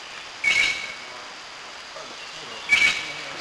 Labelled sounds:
Black-chested Jay (Cyanocorax affinis)
- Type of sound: call
- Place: San Lorenzo road, Santa Marta mountains, Magdalena, Colombia
- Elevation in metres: 1500
- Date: 2012-08-01 11:00